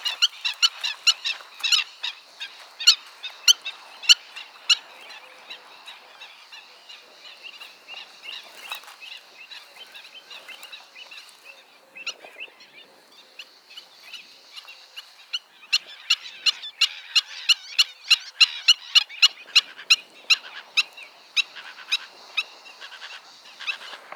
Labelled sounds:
Black-winged Stilt (Himantopus himantopus)